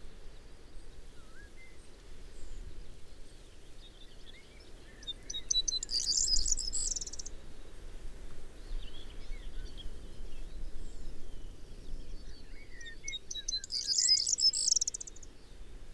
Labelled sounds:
Corn Bunting (Emberiza calandra)
- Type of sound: song